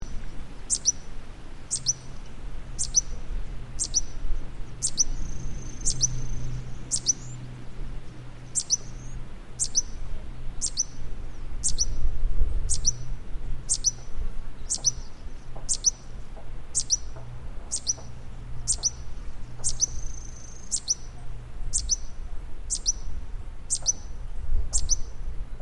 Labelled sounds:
Lesser Violetear (Colibri cyanotus)
- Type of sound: song
- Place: FUNDEGAR ('Rio Blanco'), Manizales, Caldas, Colombia
- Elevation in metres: 2700
- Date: 2011-02-02 11:22